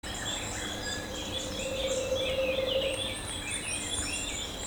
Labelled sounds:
Scaled Antpitta (Grallaria guatimalensis)
- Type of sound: song
- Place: Ecoparque los Alcazares, Manizales, Caldas, Colombia
- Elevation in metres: 2000
- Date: 2017-11-11 14:00